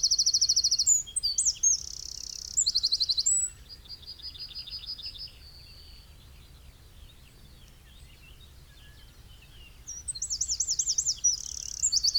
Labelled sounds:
Eurasian Wren (Troglodytes troglodytes)
- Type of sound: song